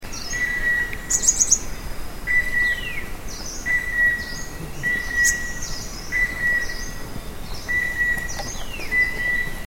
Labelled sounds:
Chestnut-winged Cuckoo (Clamator coromandus)
- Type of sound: Song
- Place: Shemgang, Bhutan
- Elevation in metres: 1150
- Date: 2011-04-14 8:30